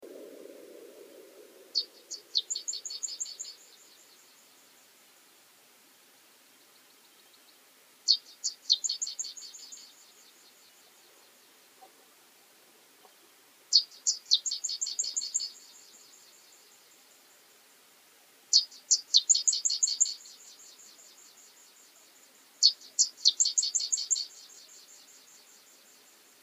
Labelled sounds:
Sedge Wren (Cistothorus stellaris)
- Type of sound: song
- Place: Harmony Township (near Watts Flats), Chautauqua County, New York, United States
- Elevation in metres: 460
- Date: 2008-06-08 08:30
- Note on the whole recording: Bird was in a wet successional meadow with very tall, rank grasses. Recording normalized to -3db, high pass filter used at 250Hz, moderate noise reduction used